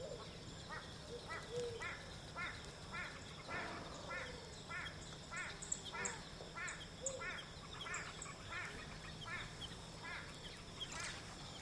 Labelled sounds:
White-bellied Go-away-bird (Crinifer leucogaster)
- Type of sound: song
- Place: Buffalo Springs and Samburu Reserves, Isiolo, Kenya
- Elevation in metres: 850
- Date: 2015-04-05 07:00